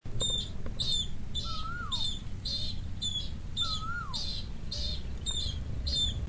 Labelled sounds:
Bronze-winged Jacana (Metopidius indicus)
- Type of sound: call
- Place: Lat Krabang, Thailand
- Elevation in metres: 0
- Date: 2018-11-10 11:00